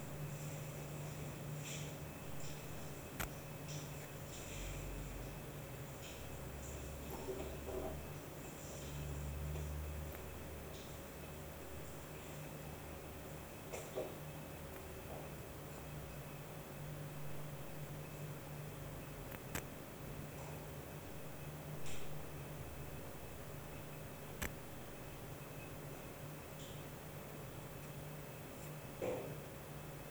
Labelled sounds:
Poecilimon martinae